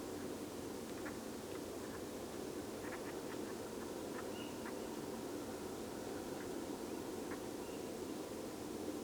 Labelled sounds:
Brant Goose (Branta bernicla)
- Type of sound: contact calls, nocturnal flight calls
- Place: Belz, Morbihan, Bretagne, France
- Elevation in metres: 10
- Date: 2019-10-03 00:00